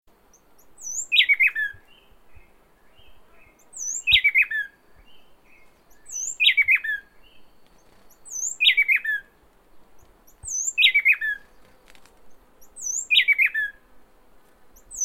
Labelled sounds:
Grey-breasted Wood Wren (Henicorhina leucophrys)
- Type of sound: song
- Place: Cerros del Sira, Peru
- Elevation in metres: 1800
- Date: 2010-08-16 09:15
- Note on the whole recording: After pishing, also a countersinging individual